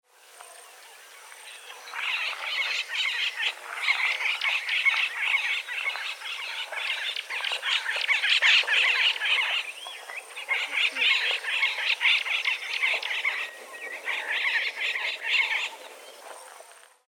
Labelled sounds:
Black-lored Babbler (Turdoides sharpei)
- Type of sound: call
- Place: Lake Mburo National Park, Kiruhura, Western Region, Uganda
- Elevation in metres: 1300
- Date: 2015-02-22 16:46